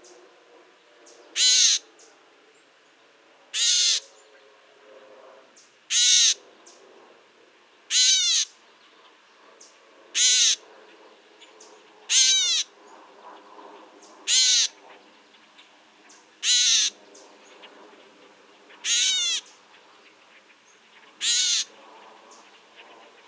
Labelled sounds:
Grey Catbird (Dumetella carolinensis)
- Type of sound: call